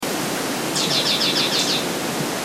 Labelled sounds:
Cozumel Vireo (Vireo bairdi)
- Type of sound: call
- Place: San Gervasio, Cozumel, Quintana Roo, Mexico
- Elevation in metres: 10
- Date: 2017-12-12 10:21